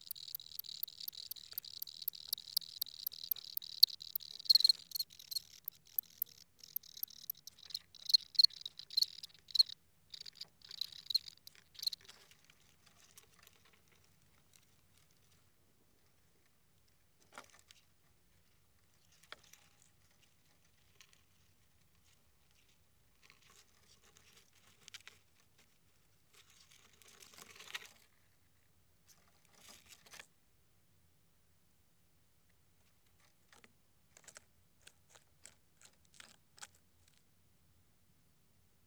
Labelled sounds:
Field Cricket (Gryllus campestris)
- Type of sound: courtship song